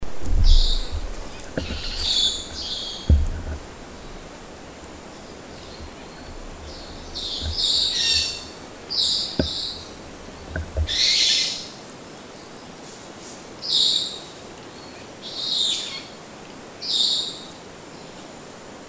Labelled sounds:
Senegal Parrot (Poicephalus senegalus)
- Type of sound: call
- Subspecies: versteri
- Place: Shai Hills Resource Reserve, Ghana
- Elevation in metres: 100
- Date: 2010-03-02
- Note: Several birds in the canopy above the entrance to Shai Hills